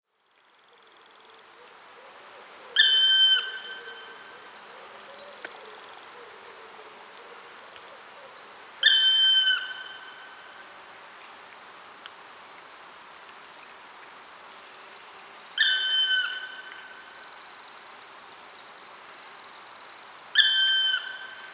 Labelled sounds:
Black Woodpecker (Dryocopus martius)
- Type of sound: call
- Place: Naturpark Stromberg-Heuchelberg, Baden-Württemberg, Germany
- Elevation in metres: 340
- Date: 2014-09-26
- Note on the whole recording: Sunset in mixed forest